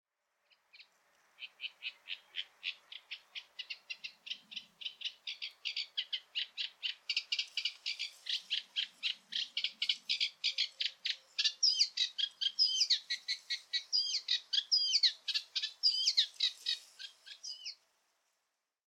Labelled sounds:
Eurasian Reed Warbler (Acrocephalus scirpaceus)
- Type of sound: song
- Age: adult
- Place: Arrondissement de Fontenay-le-Comte (near Sainte-Radégonde-des-Noyers), Vendée, Pays de la Loire, France
- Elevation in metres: 0
- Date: 2023-04-27 17:30